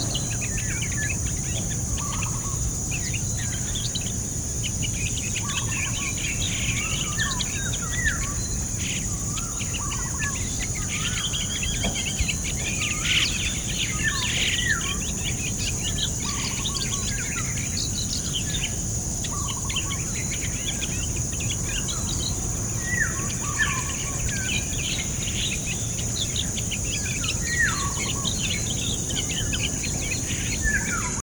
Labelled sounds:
Booted Warbler (Iduna caligata)
- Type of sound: song